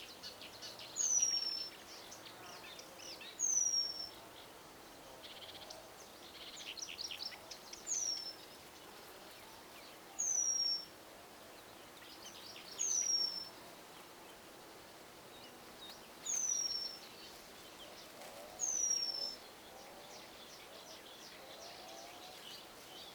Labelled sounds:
Eurasian Penduline Tit (Remiz pendulinus)
- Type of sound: call-song